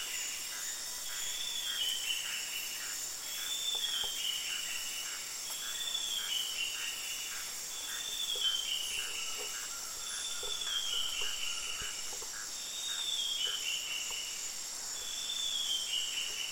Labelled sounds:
Black-tailed Leaftosser (Sclerurus caudacutus)
- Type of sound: alarm call